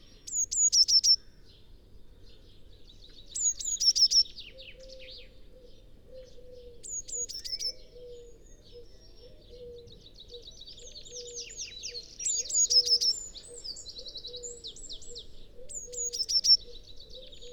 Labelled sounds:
Eurasian Blue Tit (Cyanistes caeruleus)
- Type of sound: call